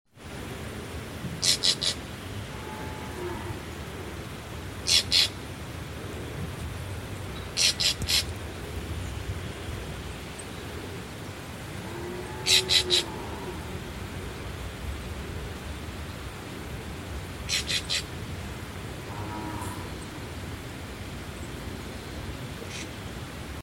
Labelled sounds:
Inca Jay (Cyanocorax yncas)
- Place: Fusagasugá, Cundinamarca, Colombia
- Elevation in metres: 2100
- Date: 2022-06-11 15:30